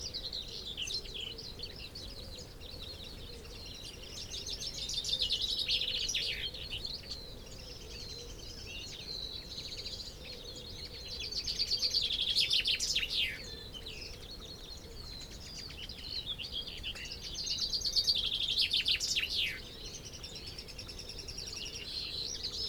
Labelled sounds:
Common Chaffinch (Fringilla coelebs)
- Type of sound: song
- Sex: male
- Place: Ryedale District (near Helperthorpe), North Yorkshire, England, United Kingdom
- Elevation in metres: 80
- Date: 2014-06-10 05:10